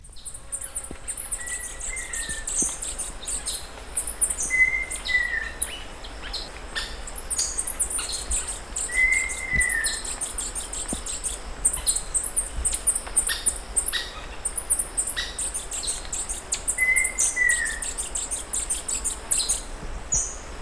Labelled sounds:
Violet-headed Hummingbird (Klais guimeti)
- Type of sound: call
- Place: Palmichal area, Carabobo, Venezuela
- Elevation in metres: 600
- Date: 1995-06-11 08:45
- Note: ID certainty 100%. (Archiv. tape 19 side A track 23 seq. A)